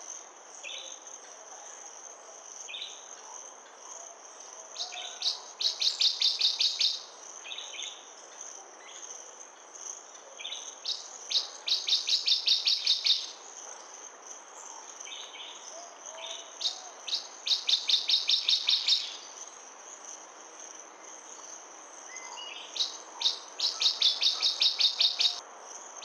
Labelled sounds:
Barratt's Warbler (Bradypterus barratti)
- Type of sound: song